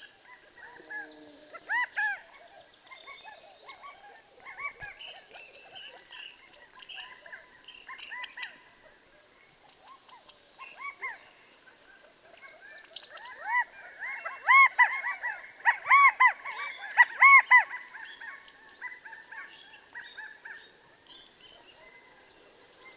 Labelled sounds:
California Quail (Callipepla californica)